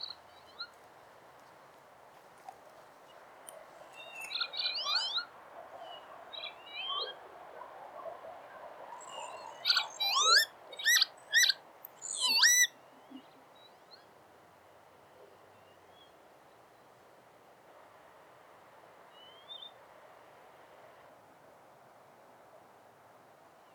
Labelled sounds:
Northern Lapwing (Vanellus vanellus)
- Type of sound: alarm call, flight call, song
- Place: Gmina Stary Sącz (near Stary Sącz), nowosądecki, Lesser Poland Voivodeship, Poland
- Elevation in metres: 300
- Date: 2022-04-12 20:30